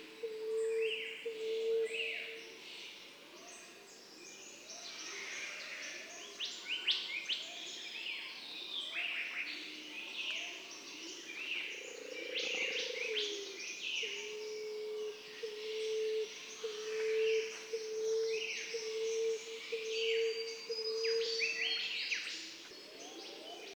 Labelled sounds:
Pacific Emerald Dove (Chalcophaps longirostris)